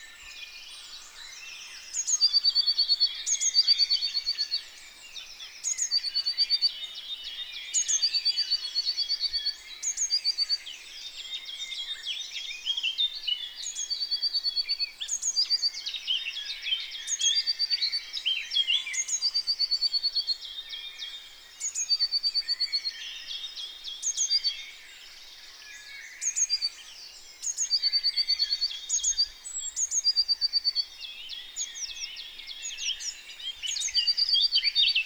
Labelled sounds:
Eurasian Blue Tit (Cyanistes caeruleus)